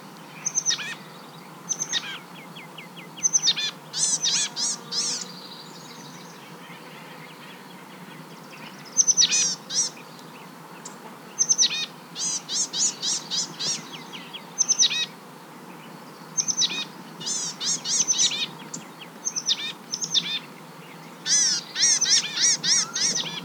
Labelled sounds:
Oak Titmouse (Baeolophus inornatus)